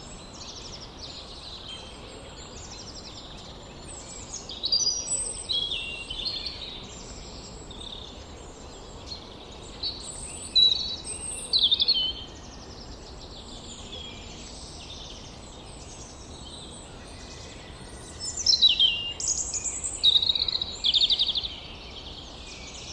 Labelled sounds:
European Robin (Erithacus rubecula)
- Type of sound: song